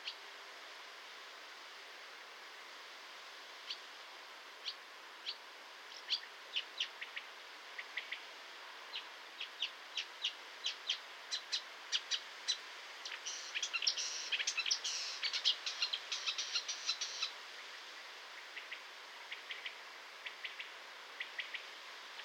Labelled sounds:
Marsh Warbler (Acrocephalus palustris)
- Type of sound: imitation